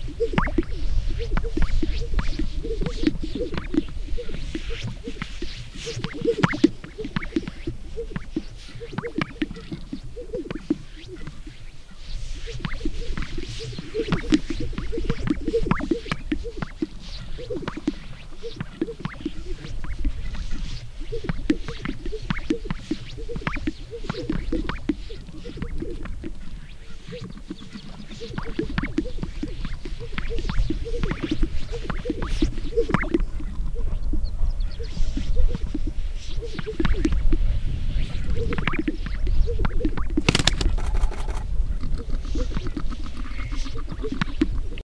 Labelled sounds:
Sage Grouse (Centrocercus urophasianus)